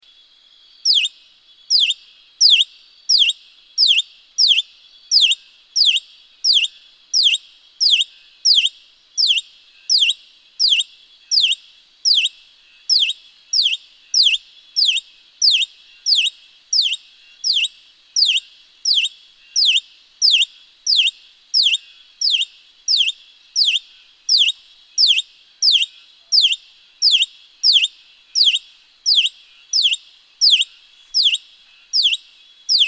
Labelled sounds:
Orange-throated Tanager (Wetmorethraupis sterrhopteron)
- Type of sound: dawn song
- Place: Miazi, Zamora-Chinchipe, Ecuador
- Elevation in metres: 940
- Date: 2011-08-15 06:00
- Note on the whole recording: natural vocalization; dawn song from a bird on top of a tall tree on the edge of a clearing. Playback of this cut produced a few typical calls and then the bird flew off